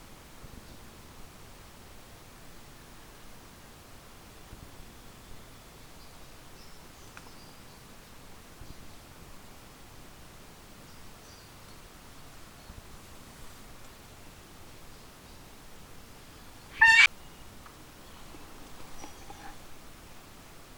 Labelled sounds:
Vogelkop Bowerbird (Amblyornis inornata)
- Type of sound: call